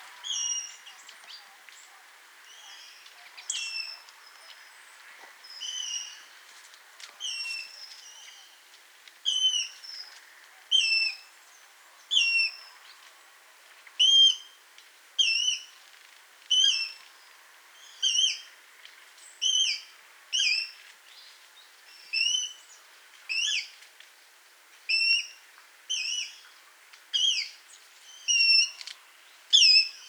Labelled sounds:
Water Rail (Rallus aquaticus)
- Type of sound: call
- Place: Armorique Natural Regional Park (near Ouessant), Finistère, Bretagne, France
- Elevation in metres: 30
- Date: 2018-10-29 09:00